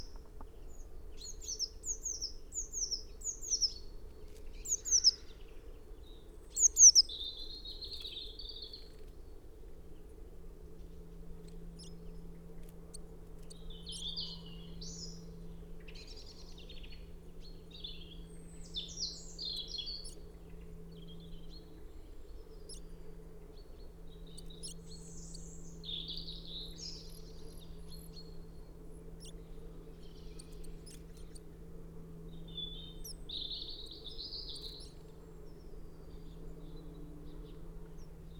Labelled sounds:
Eurasian Blue Tit (Cyanistes caeruleus)
- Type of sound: call
- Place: Ryedale District (near West Lutton), North Yorkshire, England, United Kingdom
- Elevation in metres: 100
- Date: 2017-01-30 08:23
- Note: Blue tit calls ... not filtered ... parabolic ... background noise ... two birds